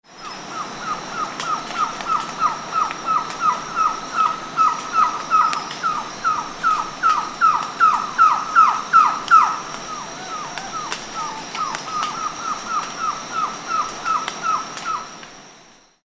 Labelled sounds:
Green-backed Trogon (Trogon viridis)
- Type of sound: canto
- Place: PARNA Pau Brasil, Porto Seguro-BA, Bahia, Brazil
- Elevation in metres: 100
- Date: 2017-07-03 09:35
- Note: remarks:3 indivíduos visualizados; habitat:Mata Atlântica - baixada; recorder:Sony PCM-M10; microphone:Sennheiser ME-066; volume setting:6.; weather:Ensolarado